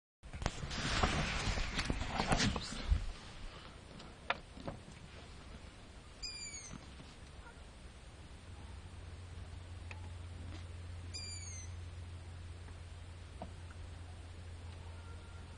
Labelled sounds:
Long-eared Owl (Asio otus)
- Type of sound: begging call
- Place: Castrovillari, Cosenza, Calabria, Italy
- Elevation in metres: 485
- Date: 2010-05-11 21:00